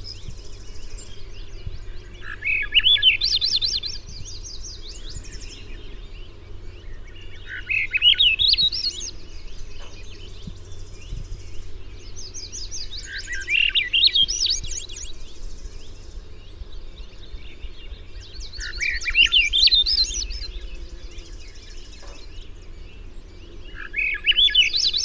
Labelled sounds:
Swainson's Thrush (Catharus ustulatus)
- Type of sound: song